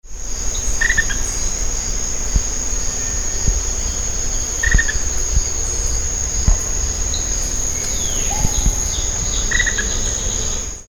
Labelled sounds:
Flammulated Bamboo Tyrant (Hemitriccus flammulatus)
- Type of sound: call?
- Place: Pantiacolla Lodge, Manu, Madre de Dios, Peru
- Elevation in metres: 450
- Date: 2008-09-12 7:00